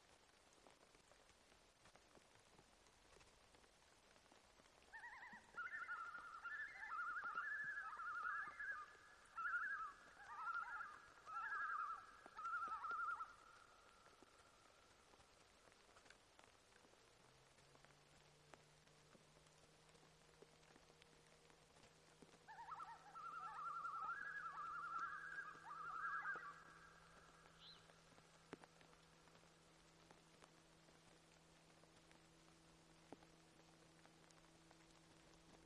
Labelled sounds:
Common Loon (Gavia immer)
- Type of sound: call